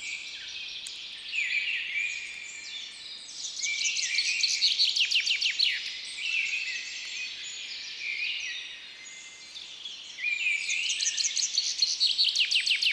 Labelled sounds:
Common Chaffinch (Fringilla coelebs)
- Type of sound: song